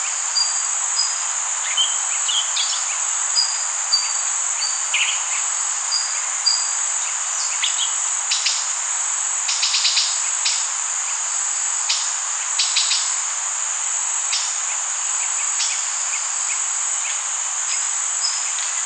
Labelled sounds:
Sakhalin Leaf Warbler (Phylloscopus borealoides)
- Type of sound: call
- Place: Dairy Farm Nature Park, Singapore
- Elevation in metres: 50
- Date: 2020-12-01 08:41